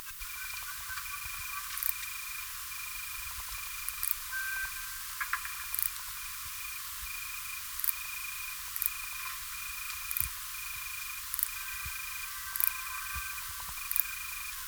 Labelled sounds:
Lily Bush-cricket (Tylopsis lilifolia)
- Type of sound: calling song
- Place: Lago di Filetto / Gran Sasso, Italy
- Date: 1978-08-12 21:00